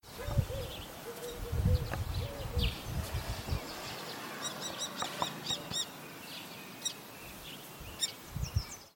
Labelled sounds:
Common Kestrel (Falco tinnunculus)
- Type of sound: call
- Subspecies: rufescens
- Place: Abomey Calavi, Abomey-Calavi, Atlantique, Benin
- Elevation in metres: 20
- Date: 2019-07-15 07:00
- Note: pair living in urban area